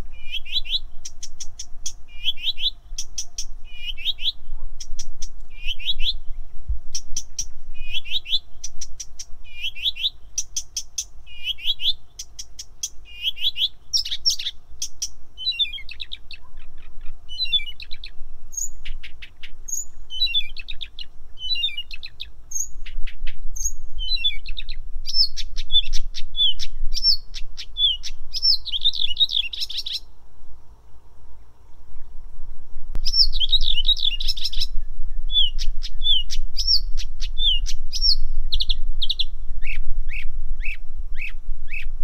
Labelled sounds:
Blyth's Reed Warbler (Acrocephalus dumetorum)